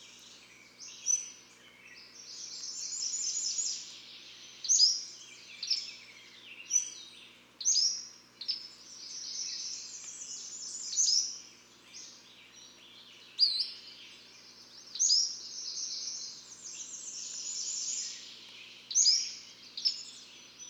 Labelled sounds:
Pacific-slope Flycatcher (Empidonax difficilis)
- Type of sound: song